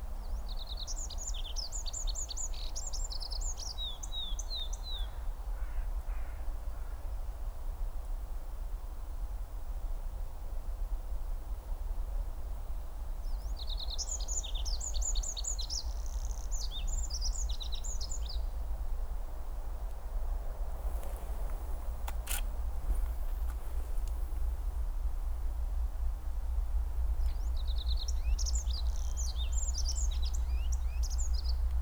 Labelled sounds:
Olive-backed Pipit (Anthus hodgsoni)
- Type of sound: song